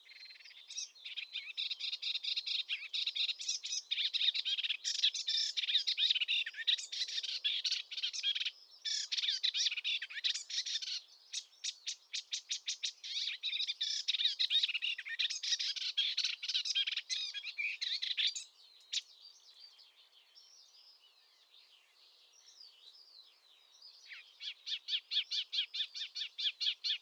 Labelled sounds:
Melodious Warbler (Hippolais polyglotta)
- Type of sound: song
- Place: Chavenay, Yvelines, Île-de-France, France
- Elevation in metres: 130
- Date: 2020-05-08 09:00